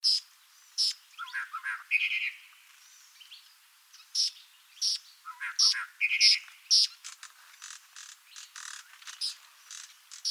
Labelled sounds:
Tumbes Hummingbird (Thaumasius baeri)
- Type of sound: call
- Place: Quebrada Frejolillo - Piura, Peru
- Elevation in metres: 500
- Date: 2015-07-05 14:00